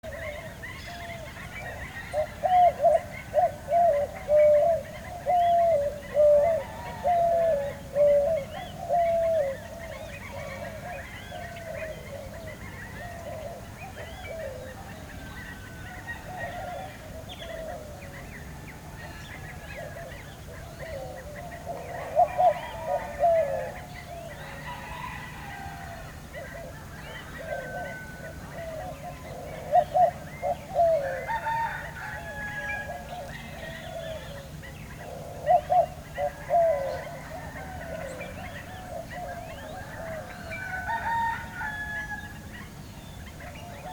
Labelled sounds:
White-winged Dove (Zenaida asiatica)
- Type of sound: song
- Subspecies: australis
- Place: Chomes, Puntarenas, Costa Rica
- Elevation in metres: 0
- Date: 2017-01-24 08:00